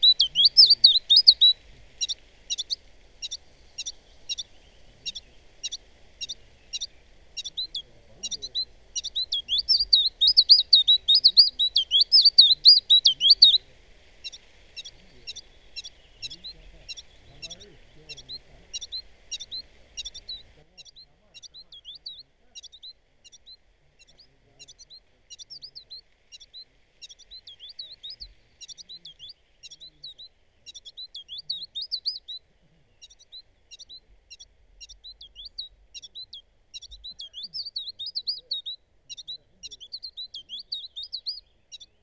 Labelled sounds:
Common Chiffchaff (Phylloscopus collybita)
- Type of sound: song